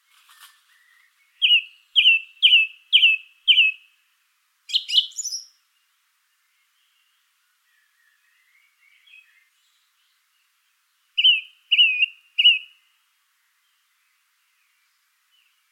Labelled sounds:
Song Thrush (Turdus philomelos)
- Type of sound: song